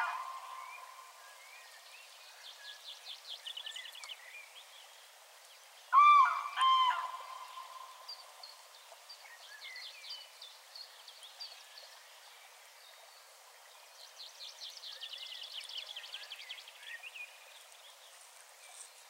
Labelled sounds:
Common Crane (Grus grus)
- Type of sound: call